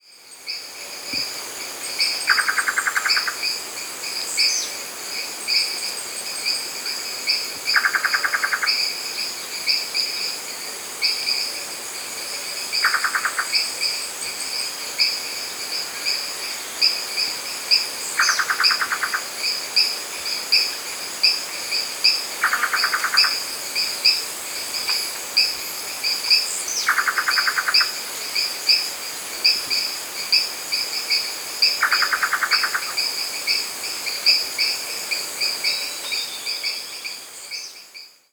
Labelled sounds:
Northern Slaty Antshrike (Thamnophilus punctatus)
- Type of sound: alarm call, call
- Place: Route de Guatemala (Kourou), French Guiana
- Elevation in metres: 10
- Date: 2020-02-21 17:30